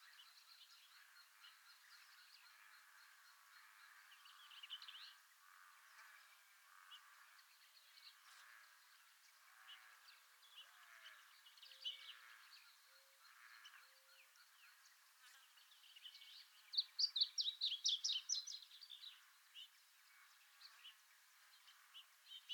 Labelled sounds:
Varied Bunting (Passerina versicolor)
- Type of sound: subsong